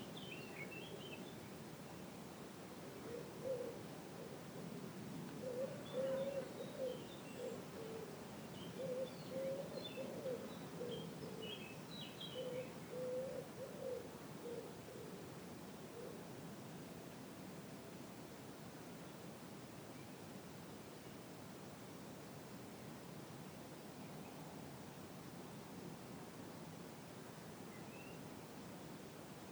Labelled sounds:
Eurasian Blackcap (Sylvia atricapilla)